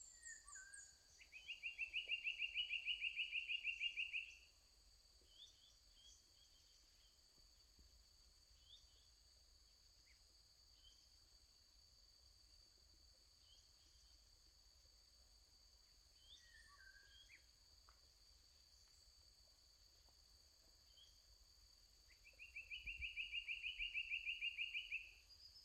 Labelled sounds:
Large Woodshrike (Tephrodornis virgatus)
- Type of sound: song
- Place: Panti Bird Sanctuary, Johor, Malaysia
- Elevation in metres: 10
- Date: 2023-03-12 10:00